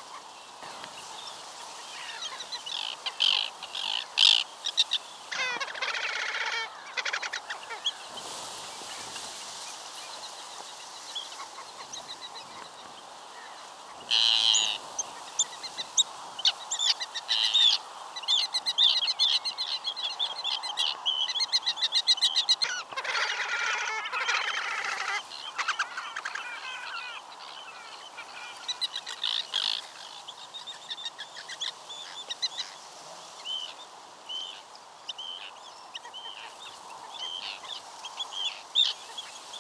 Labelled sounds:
Horned Grebe (Podiceps auritus)
- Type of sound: song